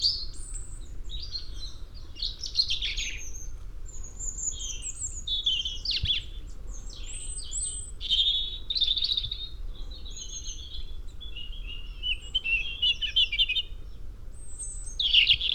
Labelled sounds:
European Robin (Erithacus rubecula)
- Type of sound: song
- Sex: male
- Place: Ryedale District (near West Lutton), North Yorkshire, England, United Kingdom
- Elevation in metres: 100
- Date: 2007-12-31 07:35
- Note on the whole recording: Robin in song ... not filtered ... parabolic reflector